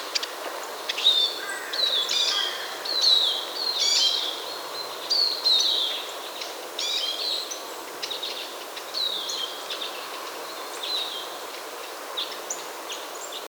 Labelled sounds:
Eurasian Siskin (Spinus spinus)
- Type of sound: call, flight call
- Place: Darsswald, Mecklenburg-Vorpommern, Germany
- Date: 2017-12-31